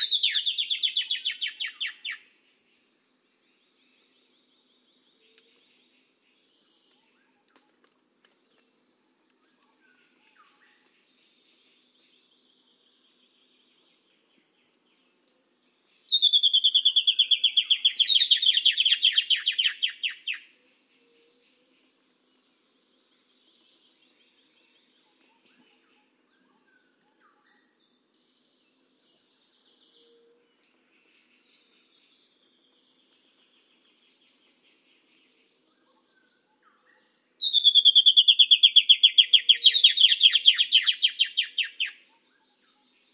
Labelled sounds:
White-bellied Antbird (Myrmeciza longipes)
- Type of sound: song